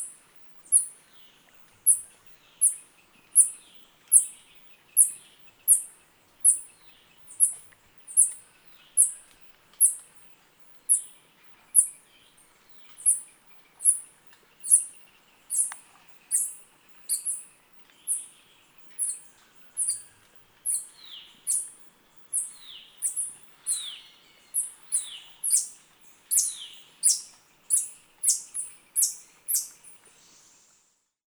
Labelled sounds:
Dusky Bush Tanager (Chlorospingus semifuscus)
- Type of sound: song